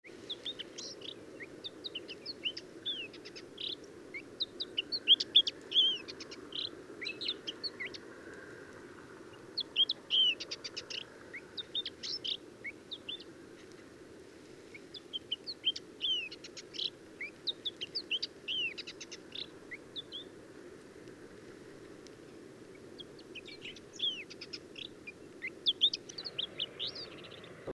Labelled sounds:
Striated Fieldwren (Calamanthus fuliginosus)
- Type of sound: song
- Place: Strahan, Tas, Australia
- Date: 2012-01-05 20:35